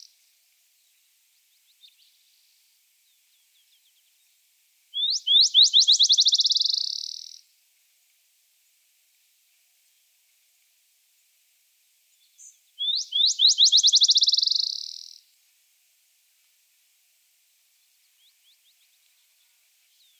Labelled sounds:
Black-chinned Sparrow (Spizella atrogularis)
- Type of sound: song